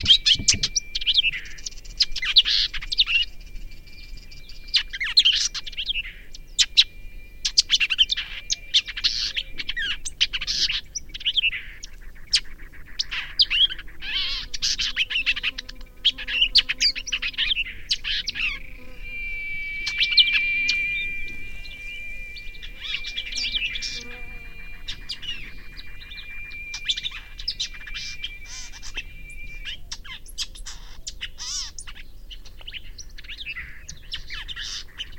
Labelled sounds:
White-eyed Vireo (Vireo griseus)
- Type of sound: song
- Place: General Bravo, Nuevo León, Mexico
- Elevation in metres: 260
- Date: 2017-07-17 11:00